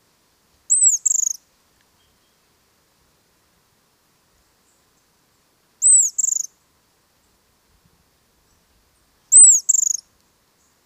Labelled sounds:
Ashy-headed Tyrannulet (Phyllomyias cinereiceps)
- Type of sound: song